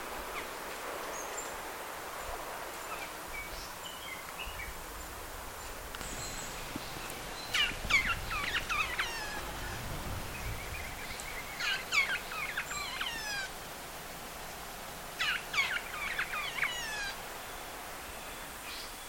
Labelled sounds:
Moluccan Cuckooshrike (Coracina atriceps)
- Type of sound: call